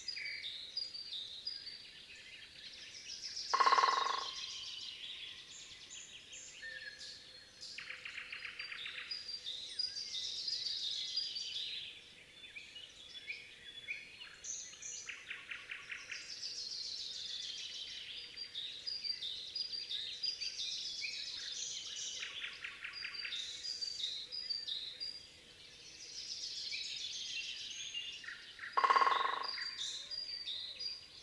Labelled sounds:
Great Spotted Woodpecker (Dendrocopos major)
- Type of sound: drumming